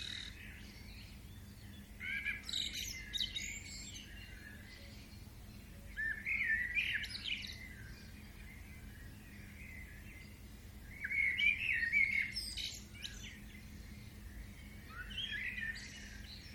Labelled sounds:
Common Blackbird (Turdus merula)
- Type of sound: song